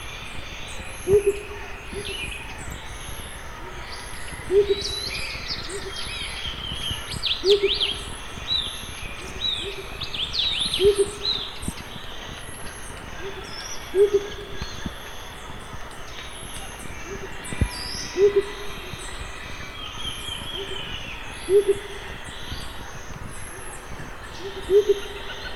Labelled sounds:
Buff-cheeked Greenlet (Pachysylvia muscicapina)
- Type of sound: song
- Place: Lower Rio Caura area, Bolivar, Venezuela
- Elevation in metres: 50
- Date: 1997-03-24 07:30
- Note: ID certainty 80%. (Archiv. tape 56 side B track 30 seq. B)